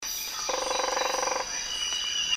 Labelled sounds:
Chestnut Woodpecker (Celeus elegans)
- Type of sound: drumming
- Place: ExploNapo, Peru